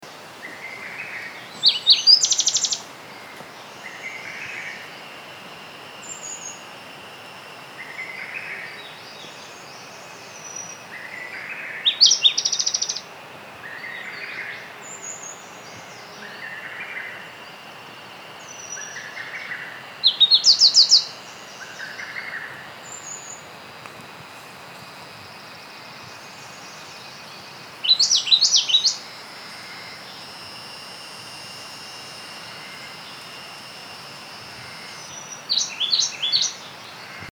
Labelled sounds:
Martens's Warbler (Phylloscopus omeiensis)
- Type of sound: song
- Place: Longcanggou, Yingjing, Sichuan, China
- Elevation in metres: 2200
- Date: 2013-05-26 13:44
- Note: I am not sure what altitude this recording was made at